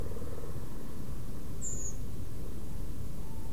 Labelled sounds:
Redwing (Turdus iliacus)
- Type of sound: flight call, nocturnal flight call
- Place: Great Britain (near Hunmanby), North Yorkshire, England, United Kingdom
- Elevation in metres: 60
- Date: 2022-03-13 02:47